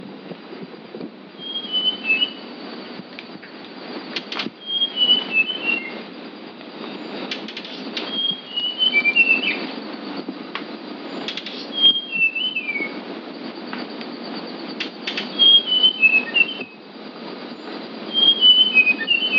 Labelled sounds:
Sulawesi Blue Flycatcher (Cyornis omissus)
- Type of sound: call, song
- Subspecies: omissus
- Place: Gunung Mahawu, Minahasa, North Sulawesi, Indonesia
- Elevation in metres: 1300
- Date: 2018-11-21 11:30